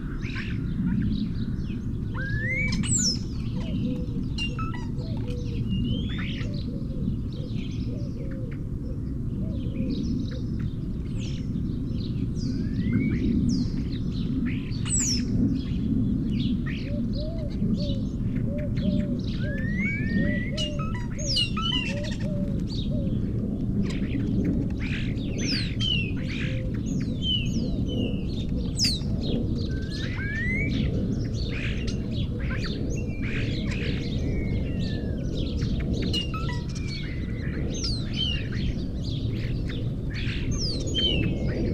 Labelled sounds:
Common Starling (Sturnus vulgaris)